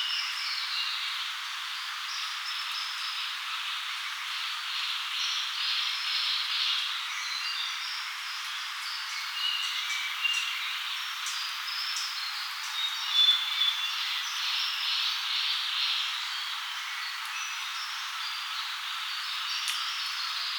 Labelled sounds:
Swynnerton's Robin (Swynnertonia swynnertoni)